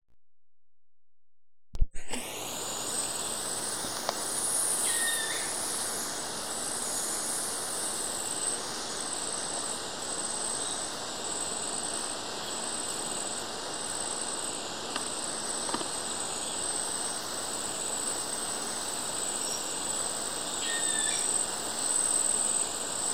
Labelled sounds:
Black-striped Woodcreeper (Xiphorhynchus lachrymosus)
- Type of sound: call
- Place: Bosque del Rio Tigre Lodge, Osa Peninsula, Costa Rica
- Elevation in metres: 130
- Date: 2011-03-07 17:15